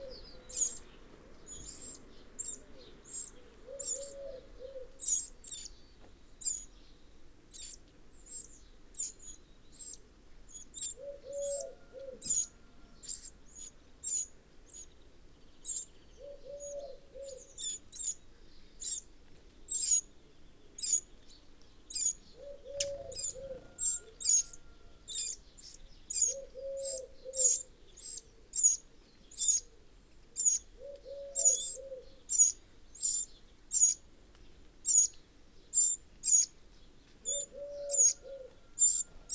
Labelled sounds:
Eurasian Wren (Troglodytes troglodytes)
- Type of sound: call
- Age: juvenile
- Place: Ryedale District (near Helperthorpe), North Yorkshire, England, United Kingdom
- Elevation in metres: 80
- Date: 2014-07-20 07:37
- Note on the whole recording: Wren fledglings call ... just left the nest ... not filtered ... parabolic